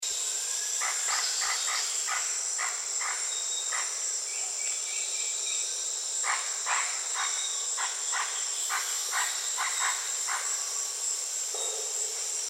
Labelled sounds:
Curl-crested Aracari (Pteroglossus beauharnaisii)
- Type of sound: call
- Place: Manicoré, Amazonas, Brazil
- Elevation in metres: 60
- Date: 2012-10-24 07:30